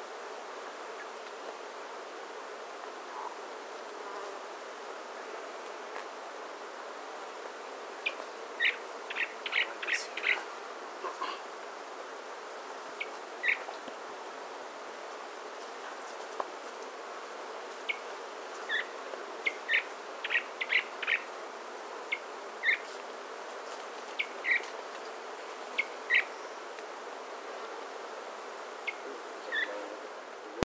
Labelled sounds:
Southern White-fringed Antwren (Formicivora grisea)
- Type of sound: call